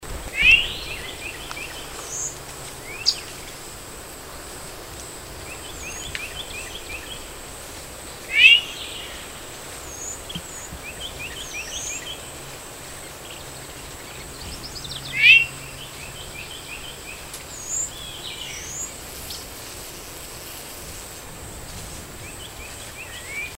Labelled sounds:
Eastern Towhee (Pipilo erythrophthalmus)
- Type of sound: call
- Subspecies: alleni
- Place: Lake Wales Ridge State Forest, Polk Co., Florida, United States
- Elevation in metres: 30
- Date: 2013-04-13 12:30
- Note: Several birds moving through undergrowth on sandy soil